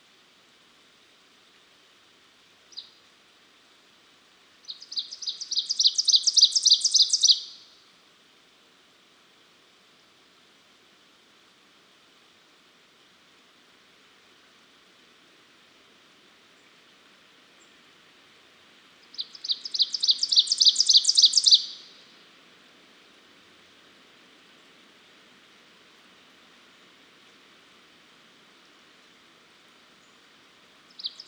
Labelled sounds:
Ovenbird (Seiurus aurocapilla)
- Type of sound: song